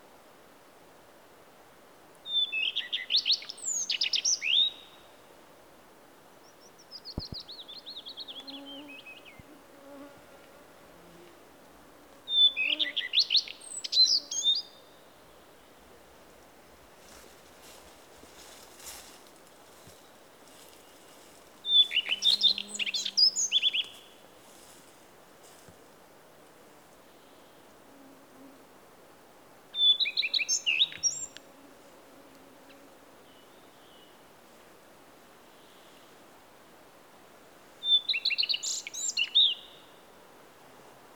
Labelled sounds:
Common Redstart (Phoenicurus phoenicurus)
- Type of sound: song
- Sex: male
- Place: Inari, Pohjois-Lappi, Lapland, Finland
- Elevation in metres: 280
- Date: 2014-07-06 07:00